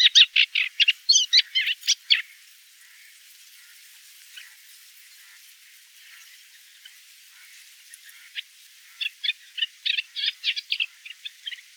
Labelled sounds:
Moustached Warbler (Acrocephalus melanopogon)
- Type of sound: song